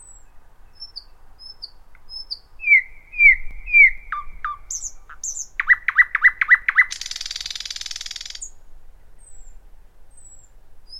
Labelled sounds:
Thrush Nightingale (Luscinia luscinia)
- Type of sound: song
- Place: Gmina Goniądz, Oswiec-Twierdza, moniecki, podlaskie, Poland
- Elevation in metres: 110
- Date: 2018-05-01 00:30